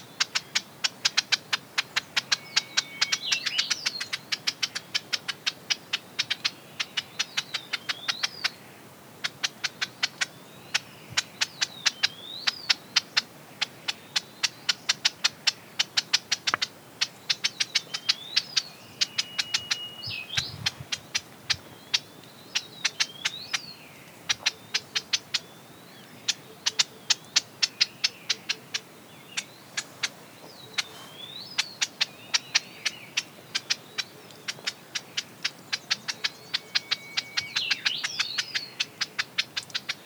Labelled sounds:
Brown Bush Warbler (Locustella luteoventris)
- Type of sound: call